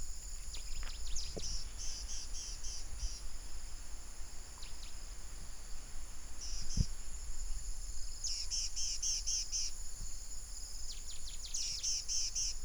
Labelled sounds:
Rufescent Prinia (Prinia rufescens)
- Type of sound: call